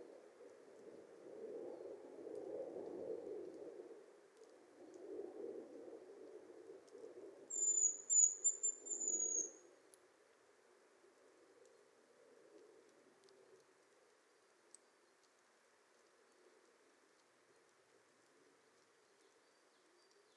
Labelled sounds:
Hazel Grouse (Tetrastes bonasia)
- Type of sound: song